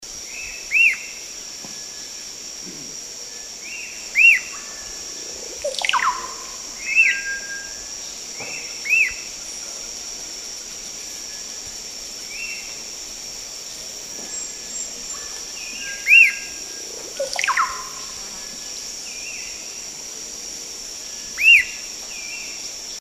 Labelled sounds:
Black-billed Thrush (Turdus ignobilis)
- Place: Amazonia Lodge, Alto Madre de Dios, Peru
- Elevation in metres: 500
- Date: 2008-08-04 16:30